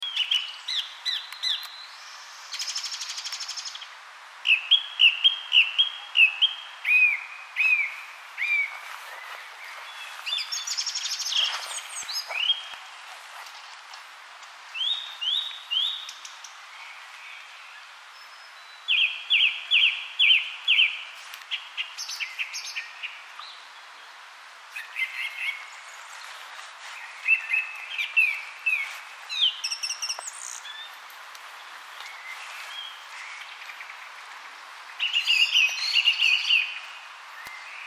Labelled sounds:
Song Thrush (Turdus philomelos)
- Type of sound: song
- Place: Wilhelmshaven, Niedersachsen, Rüstringer Stadtpark, Germany
- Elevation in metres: 3
- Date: 2015-03-17 18:36